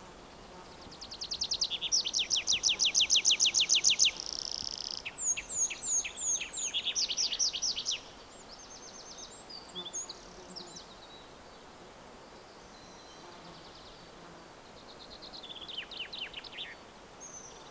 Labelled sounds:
Tree Pipit (Anthus trivialis)
- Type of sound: song